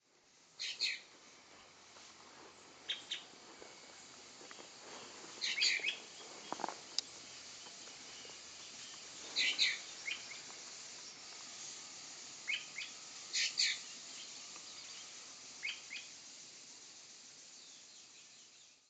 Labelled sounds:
Pale-breasted Thrush (Turdus leucomelas)
- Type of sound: song
- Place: Santa María, Boyacá, Colombia
- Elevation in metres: 850
- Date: 2016-03-04 10:30